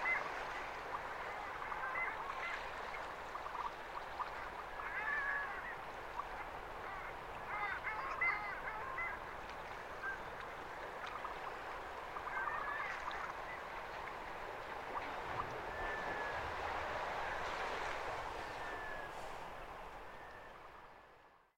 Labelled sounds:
Surf Scoter (Melanitta perspicillata)
- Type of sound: call